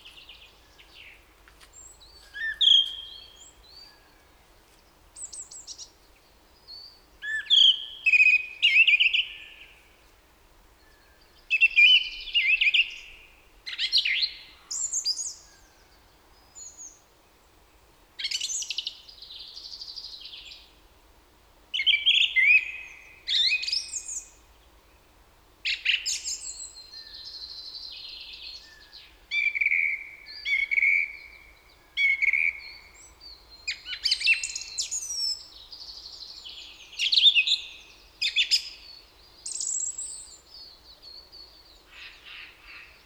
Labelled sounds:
Song Thrush (Turdus philomelos)
- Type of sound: song